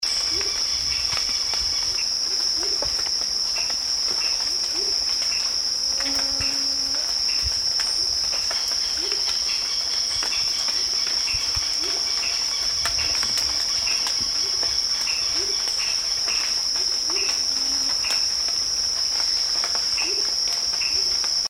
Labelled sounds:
Amazonian Motmot (Momotus momota)
- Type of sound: song
- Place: Puerto Lopez, Meta, Colombia
- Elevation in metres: 170
- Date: 2013-03-05 16:30